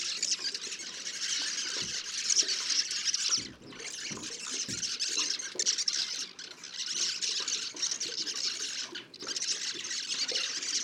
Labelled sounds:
Mossy-nest Swiftlet (Aerodramus salangana)